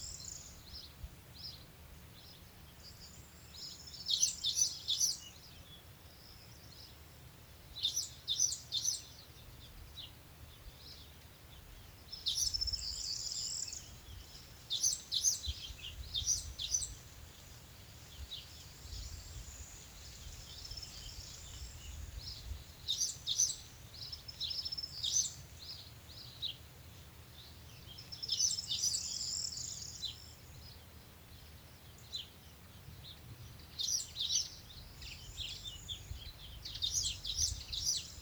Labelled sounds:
Spanish Sparrow (Passer hispaniolensis)
- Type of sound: call